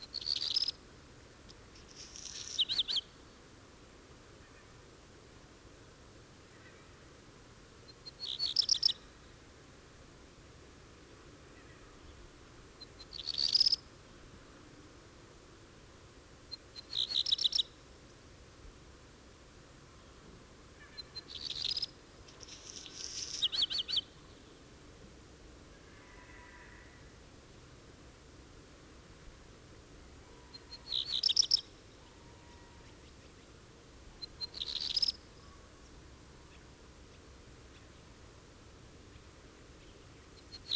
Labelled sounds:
Black Redstart (Phoenicurus ochruros)
- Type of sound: song